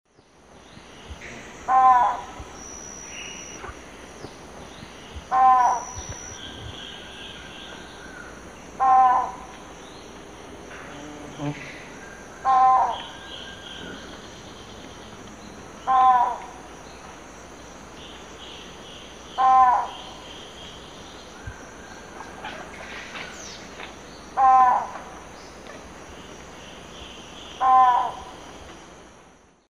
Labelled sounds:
Broad-billed Motmot (Electron platyrhynchum)
- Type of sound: song
- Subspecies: pyrrholaemum
- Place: Napo: Archidona, Ecuador
- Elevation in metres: 600
- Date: 1999-08-06